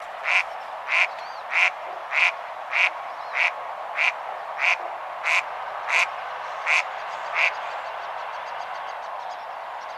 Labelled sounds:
Mallard (Anas platyrhynchos)
- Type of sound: call
- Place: San Diego area, CA, United States
- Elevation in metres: 0
- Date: 2007-02-22 07:45
- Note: ID certainty 100%. (Archiv. tape 501 side A track 171 seq. A)